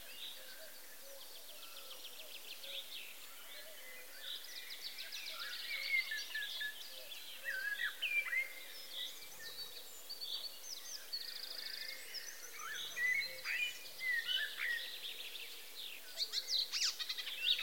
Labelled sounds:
Icterine Warbler (Hippolais icterina)
- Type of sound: song